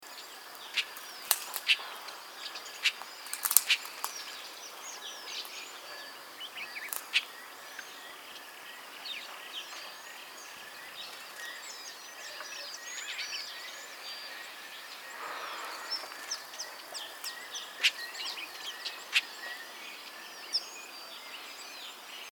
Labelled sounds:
Red-headed Weaver (Anaplectes rubriceps)
- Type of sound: call
- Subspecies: leuconotos
- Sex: male
- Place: PDs Patch, W of Arusha, Arusha Region, Tanzania
- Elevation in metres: 1400
- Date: 2017-11-07 15:05